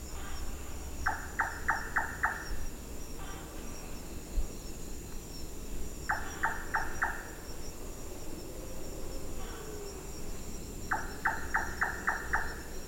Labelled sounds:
Large-tailed Nightjar (Caprimulgus macrurus)
- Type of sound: song